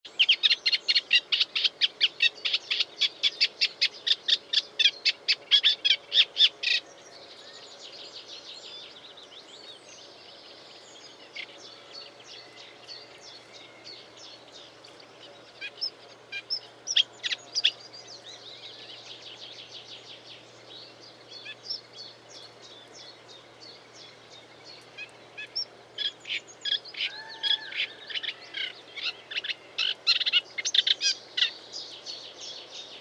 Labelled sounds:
Eurasian Reed Warbler (Acrocephalus scirpaceus)
- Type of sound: song
- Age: adult
- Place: Geel, Antwerpen, Vlaanderen, Belgium
- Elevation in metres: 10
- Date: 2020-05-07 09:25